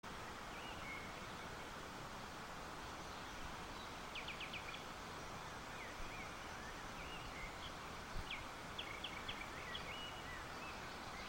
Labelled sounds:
Common Nightingale (Luscinia megarhynchos)
- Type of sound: song
- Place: Benevento (near San Francesco), Provincia di Benevento, Campania, Italy
- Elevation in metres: 120
- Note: Floodplain forest (narrow band) with willow and poplar trees